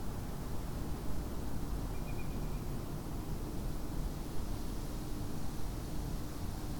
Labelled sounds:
Eurasian Whimbrel (Numenius phaeopus)
- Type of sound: nocturnal flight call
- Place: Umeå, Umeå Municipality, Västerbottens län, Sweden
- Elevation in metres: 10
- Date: 2022-09-01 03:30